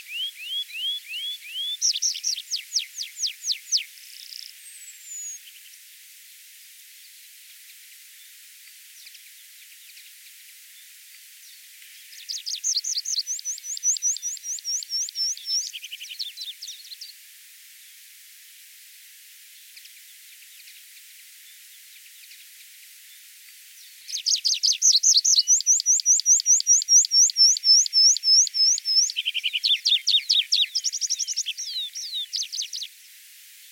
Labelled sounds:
Tree Pipit (Anthus trivialis)
- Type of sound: song